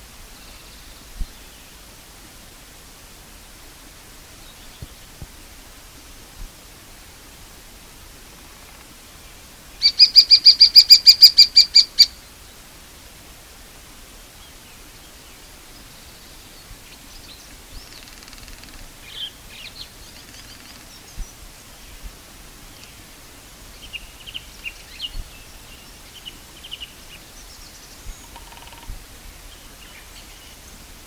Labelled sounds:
Lesser Spotted Woodpecker (Dryobates minor)